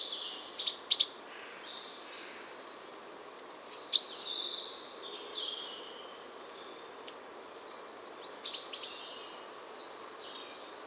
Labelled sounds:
Great Tit (Parus major)
- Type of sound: call
- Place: Place du Théâtre - Marche Saint-Romain (near Sèvres), Hauts-de-Seine, Île-de-France, France
- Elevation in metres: 50
- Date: 2020-11-07 08:30